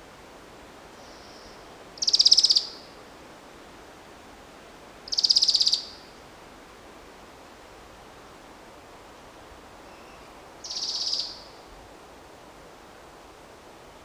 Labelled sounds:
Thorn-tailed Rayadito (Aphrastura spinicauda)
- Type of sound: call